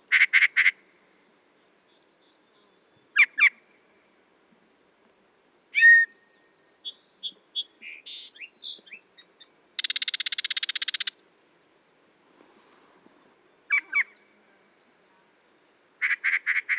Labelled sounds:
Yellow-breasted Chat (Icteria virens)
- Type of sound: song